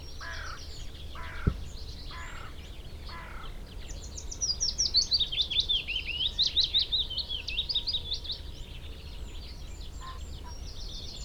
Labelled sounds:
Willow Warbler (Phylloscopus trochilus)
- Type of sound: song
- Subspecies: trochilus
- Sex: male
- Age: adult
- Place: Ryedale District, (near Helperthorpe), North Yorkshire, England, United Kingdom
- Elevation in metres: 80
- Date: 2020-05-25 06:28
- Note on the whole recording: Willow warbler 2 song ... Luhd binaural microphones in a binaural dummy head on tripod ... not filtered ... background noise ... taken from extended recording